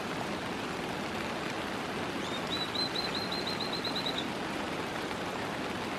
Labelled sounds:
Barred Becard (Pachyramphus versicolor)
- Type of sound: song
- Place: V/Minchoy SanFrancisco, Putumayo, Colombia
- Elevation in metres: 2000
- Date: 2015-06-21 10:30